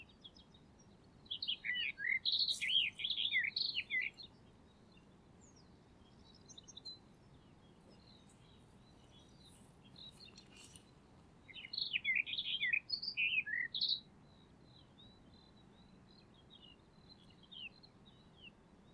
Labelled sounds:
Barred Warbler (Curruca nisoria)
- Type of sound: song
- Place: Dahme-Spreewald (near Mittenwalde), Brandenburg, Germany
- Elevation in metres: 50
- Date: 2023-06-10 07:30